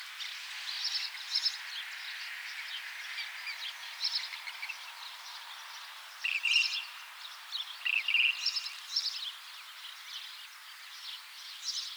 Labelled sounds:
Western Grebe (Aechmophorus occidentalis)
- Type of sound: call
- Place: Upper Klamath Lake, Moore Park, Klamath County, Oregon, United States
- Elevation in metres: 1300
- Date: 2022-06-06 13:01